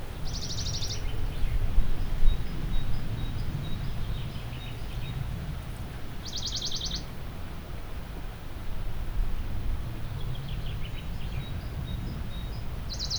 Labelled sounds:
Western Bonelli's Warbler (Phylloscopus bonelli)
- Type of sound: song
- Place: Dro, Provincia di Trento, Trentino-Alto Adige, Italy
- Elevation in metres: 200
- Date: 2017-05-21 10:10